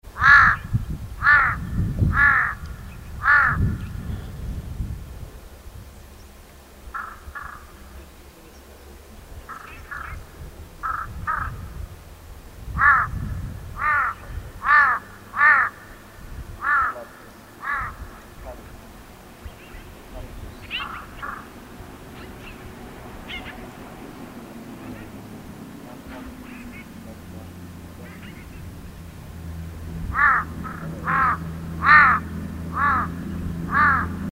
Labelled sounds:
Large-billed Crow (Corvus macrorhynchos)
- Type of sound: call
- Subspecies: tibetosinensis
- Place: Tobacco field below Chele La, Bhutan
- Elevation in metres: 3800
- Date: 2012-11-02 08:00
- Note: Two birds hanging around a tobacco field at about 3300 m just below the pass. Possible split as Himalayan Crow